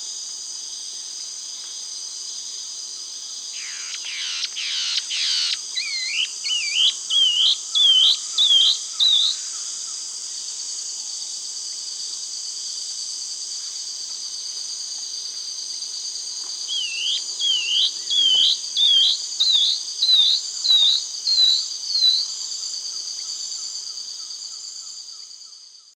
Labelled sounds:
Long-winged Antwren (Myrmotherula longipennis)